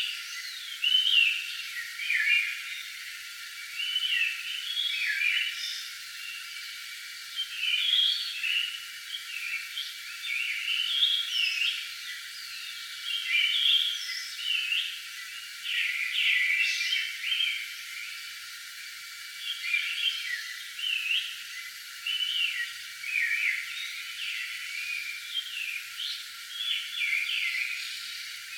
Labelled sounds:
Great Thrush (Turdus fuscater)
- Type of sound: song